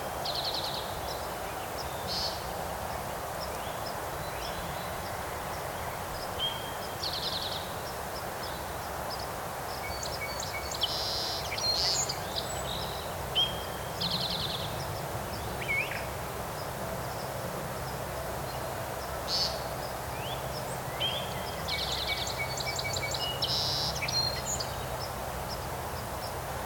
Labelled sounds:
Brown Thrasher (Toxostoma rufum)
- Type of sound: song